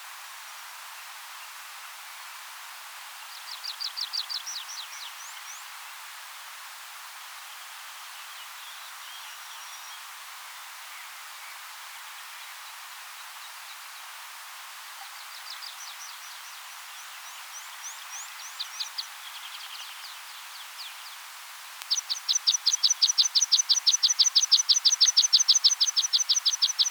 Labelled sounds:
Meadow Pipit (Anthus pratensis)
- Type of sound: song